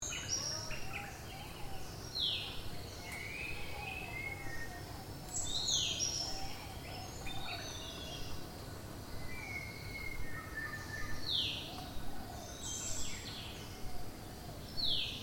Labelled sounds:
Thick-billed Green Pigeon (Treron curvirostra)
- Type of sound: alarm call
- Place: Protection forest, second point count on forest interior, Laos university demostration forest, Vientiane Prefecture, Laos
- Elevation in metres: 360
- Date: 2018-11-08 06:30
- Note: I heard at least two ales on forest interior , rpobably from canopy in bamboo forest. Recording distance maybe 35 meters